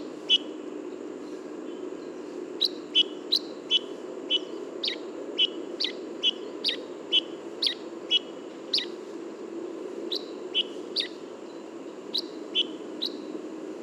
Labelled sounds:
Black Bulbul (Hypsipetes leucocephalus)